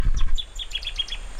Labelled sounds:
Pale-eyed Blackbird (Agelasticus xanthophthalmus)
- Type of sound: song
- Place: Villano River, Pastaza, Ecuador
- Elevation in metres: 440
- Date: 2008-06-26 10:00
- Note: Bird observed and recorded in an oxbow lake. Previously reported as XC75483. Thanks to Niels Krabbe for the correction, here is the correct cut for this species from the Villano site